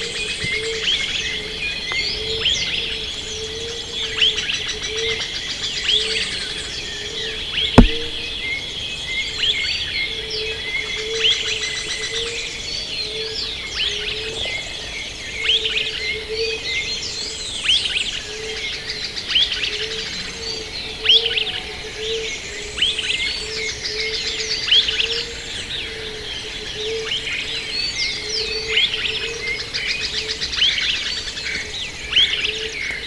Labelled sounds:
Streaked Flycatcher (Myiodynastes maculatus)
- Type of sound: dawn song